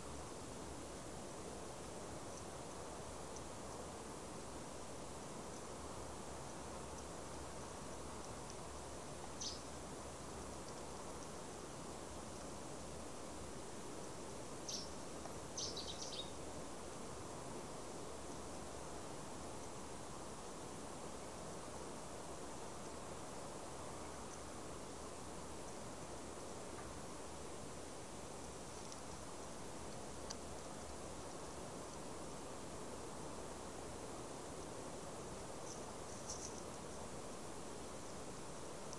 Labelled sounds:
Cetti's Warbler (Cettia cetti)
- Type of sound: song